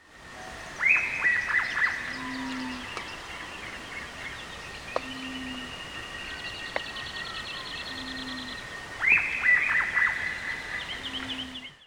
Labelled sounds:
Hooded Robin (Melanodryas cucullata)
- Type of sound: song
- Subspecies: cucullata
- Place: Wyperfeld National Park (near Yaapeet), Victoria, Australia
- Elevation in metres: 80
- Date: 2014-10-11 06:00